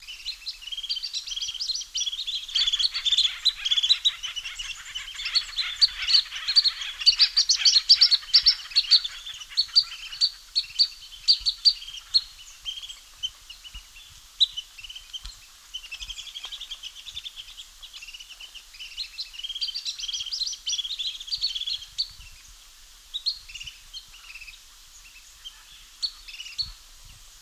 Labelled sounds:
Pygmy Nuthatch (Sitta pygmaea)
- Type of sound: call
- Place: Mount Laguna, CA, United States
- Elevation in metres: 1400
- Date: 2007-02-21 09:10
- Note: ID certainty 100%. (Archiv. tape 501 side A track 96 seq. A)